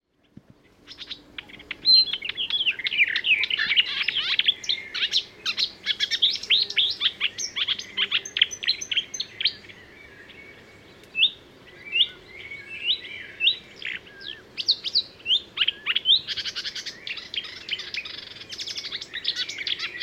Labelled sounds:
Marsh Warbler (Acrocephalus palustris)
- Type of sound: song
- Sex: male
- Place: Lektorsstigen (near Stockholm), Stockholm Municipality, Stockholms län, Sweden
- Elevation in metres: 20
- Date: 2023-06-25 08:00